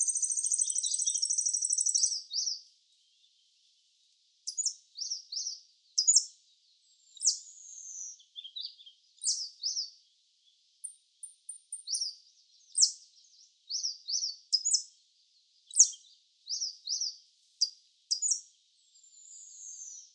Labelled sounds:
Gansu Leaf Warbler (Phylloscopus kansuensis)
- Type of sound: song